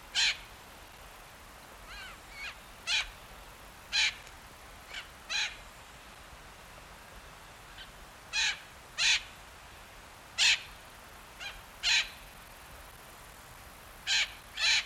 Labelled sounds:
Golden-plumed Parakeet (Leptosittaca branickii)
- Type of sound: call